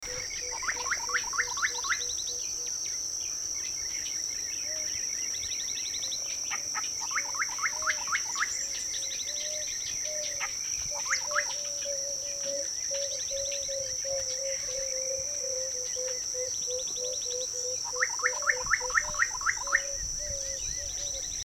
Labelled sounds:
Greater Swamp Warbler (Acrocephalus rufescens)
- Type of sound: song
- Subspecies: ansorgei
- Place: Lake Kanyaboli, Siaya, Kenya
- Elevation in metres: 1100
- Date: 2020-03-04 09:00